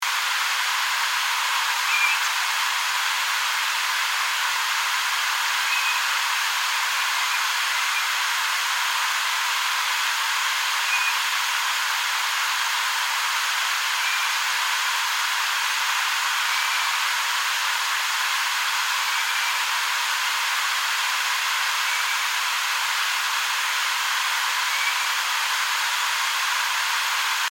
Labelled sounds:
Common Ringed Plover (Charadrius hiaticula)
- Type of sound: nocturnal flight call
- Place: Great Britain (near Hexham), Northumberland, England, United Kingdom
- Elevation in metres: 150
- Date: 2022-02-26 18:30
- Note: Nocmig recording from garden. Telinga Stereo mic Mk3. Zoom f4. Audition. 500 Hz hpf. Normalise -6 dB. Light winds from SW. Not completely certain of ID. EDIT - Initially I thought this was Golden Plover, but now think Ringed Plover is much more likely - Thanks to Arjun Dutta on the nocmig Facebook group for the ID